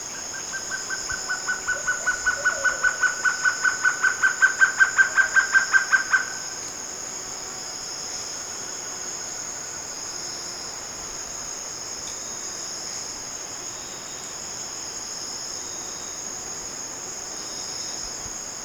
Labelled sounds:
Guianan Trogon (Trogon violaceus)
- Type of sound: song